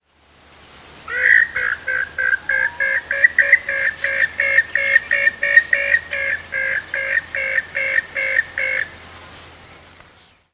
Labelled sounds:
African Swamphen (Porphyrio madagascariensis)
- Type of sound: call
- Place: Shaw Park, Bathurst District, Eastern Cape, South Africa
- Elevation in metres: 70
- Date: 2019-05-11 10:04
- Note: Single bird calling from reeds surrounding a farm dam